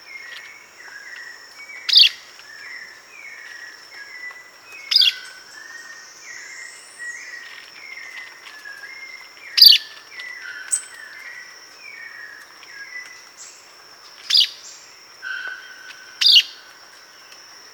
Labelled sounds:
Black-capped Foliage-gleaner (Philydor atricapillus)
- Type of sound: call